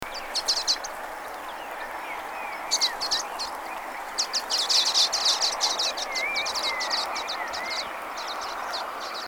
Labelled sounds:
Common Waxbill (Estrilda astrild)
- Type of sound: call
- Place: Malawi, Lilongwe airport dambo, Central Region
- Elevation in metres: 1220
- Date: 2015-12-04 06:11